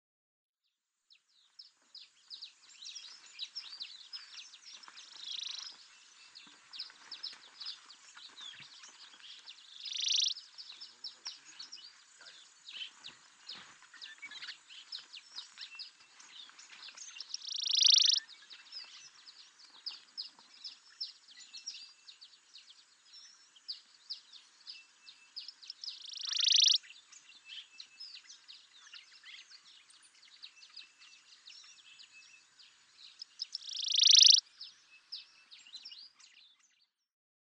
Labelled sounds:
Wailing Cisticola (Cisticola lais)
- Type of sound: song
- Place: Sani Pass road, Kwazulu-Natal, South Africa
- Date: 2014-10-28 08:00